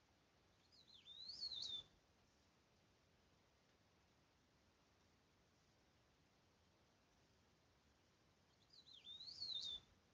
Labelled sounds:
Aberrant Bush Warbler (Horornis flavolivaceus)
- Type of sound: song